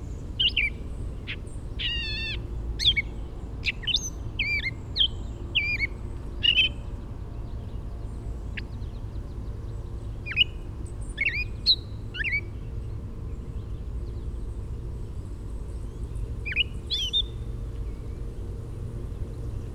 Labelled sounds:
Grey Catbird (Dumetella carolinensis)
- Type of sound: song